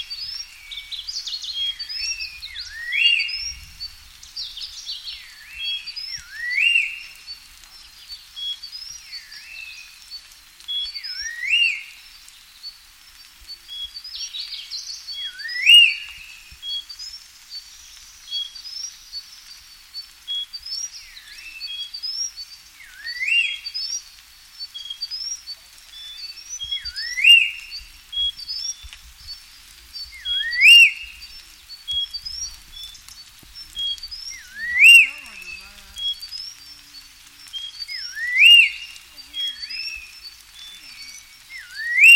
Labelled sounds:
Red-winged Laughingthrush (Trochalopteron formosum)
- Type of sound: song